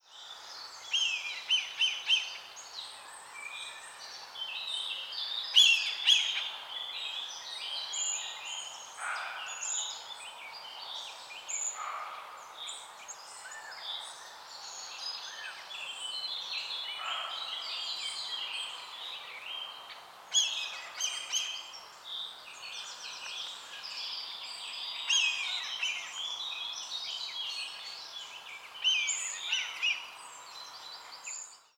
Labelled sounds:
Red Kite (Milvus milvus)
- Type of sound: call
- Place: Groß-Gerau (near Büttelborn), Darmstadt, Hessen, Germany
- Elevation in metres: 90
- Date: 2020-06-01 05:30